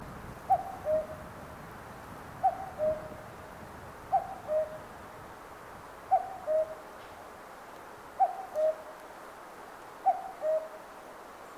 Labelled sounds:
Common Cuckoo (Cuculus canorus)
- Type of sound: song
- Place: Erdene, Töv, Mongolia
- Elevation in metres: 1600
- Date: 2017-05-31 18:00